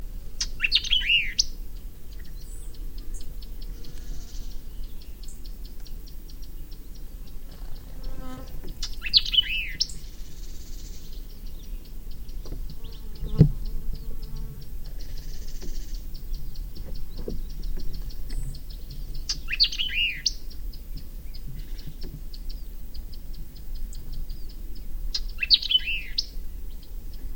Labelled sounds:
White-eyed Vireo (Vireo griseus)
- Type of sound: song
- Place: General Bravo, Nuevo León, Mexico
- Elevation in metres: 260
- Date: 2017-07-17 10:30